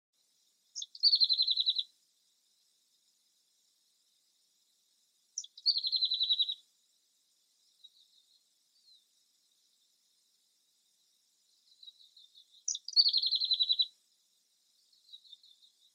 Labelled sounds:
Streaked Scrub Warbler (Scotocerca inquieta)
- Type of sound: call, song
- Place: Tabuk Province, Saudi Arabia
- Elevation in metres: 950
- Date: 2015-01-05 08:00